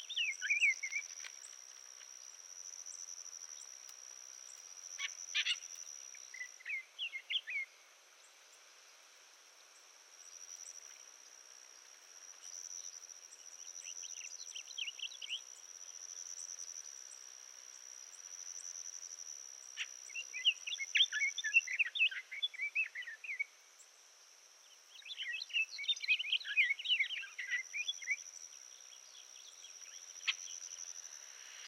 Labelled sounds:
Scott's Oriole (Icterus parisorum)
- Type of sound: subsong